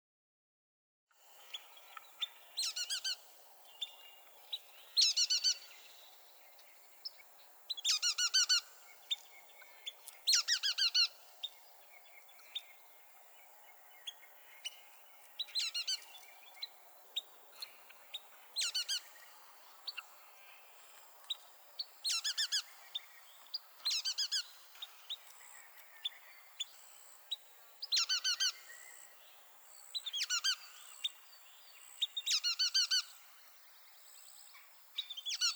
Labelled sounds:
Brown-headed Nuthatch (Sitta pusilla)
- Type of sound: call, song
- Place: Three Lakes WMA, Kenansville, Osceola, Florida, United States
- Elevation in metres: 20
- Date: 2013-06-08 08:24
- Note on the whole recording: bird seen, no playback